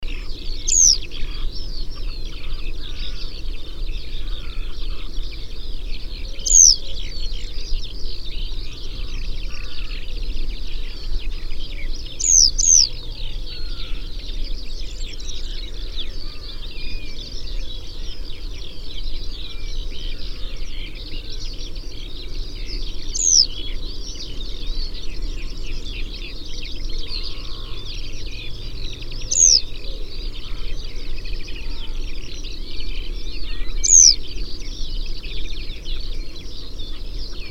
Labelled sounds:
Western Yellow Wagtail (Motacilla flava)
- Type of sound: call
- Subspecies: flavissima
- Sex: male
- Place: Ryedale District (near Helperthorpe), North Yorkshire, England, United Kingdom
- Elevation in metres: 80
- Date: 2008-07-31 06:06
- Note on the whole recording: Single bird calling ... parabolic